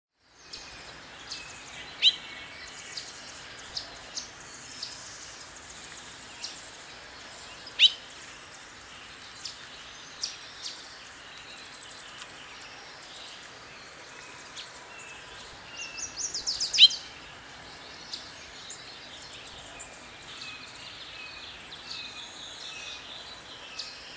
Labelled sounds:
Hooded Oriole (Icterus cucullatus)
- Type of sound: call
- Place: Monument Rd and nearby trails, Tijuana River Valley, San Diego, California, United States
- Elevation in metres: 10
- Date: 2019-06-18 09:04
- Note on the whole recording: a few call types